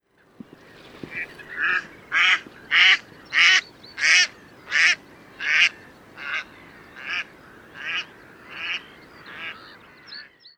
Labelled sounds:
Mallard (Anas platyrhynchos)
- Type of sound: flight call
- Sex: female
- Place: Reola, Kambja Parish, Tartu maakond, Estonia
- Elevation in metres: 30
- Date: 2021-04-03 07:00
- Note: Pair flushed, female calling. HPF NR